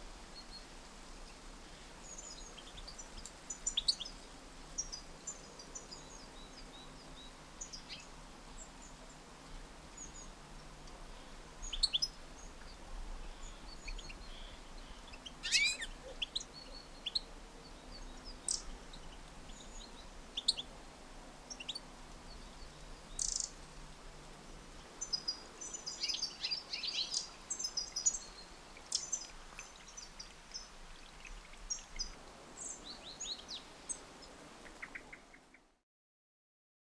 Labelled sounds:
European Goldfinch (Carduelis carduelis)